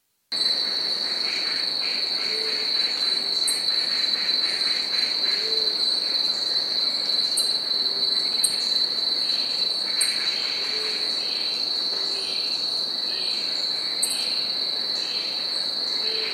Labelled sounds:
Buff-tailed Coronet (Boissonneaua flavescens)